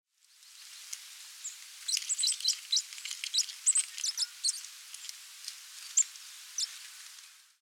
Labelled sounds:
Eurasian Blue Tit (Cyanistes caeruleus)
- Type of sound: call
- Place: Gmina Latowicz (near Budy Wielgoleskie), Powiat miński, Mazowieckie, Poland
- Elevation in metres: 160
- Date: 2020-12-25 13:30
- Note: For sure it's a tit but I don't know which species